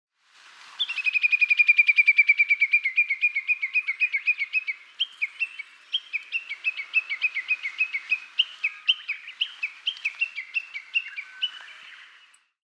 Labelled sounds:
Japanese Bush Warbler (Horornis diphone)
- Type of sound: song
- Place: Rausu pass, Hokkaido, Japan
- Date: 2015-06-04 6:30
- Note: Alternative song